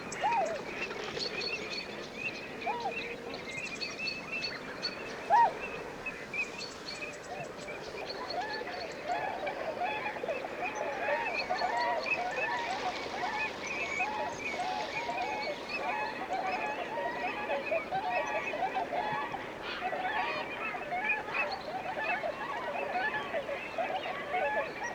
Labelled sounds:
Tundra Swan (Cygnus columbianus)